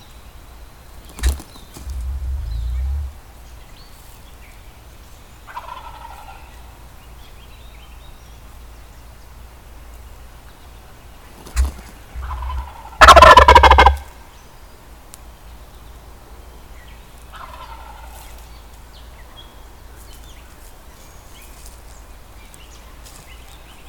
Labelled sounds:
Wild Turkey (Meleagris gallopavo)
- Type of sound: song